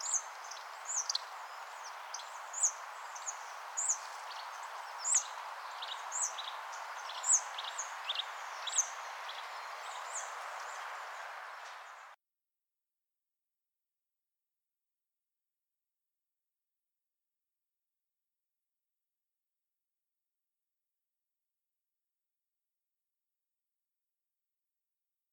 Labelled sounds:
Hawfinch (Coccothraustes coccothraustes)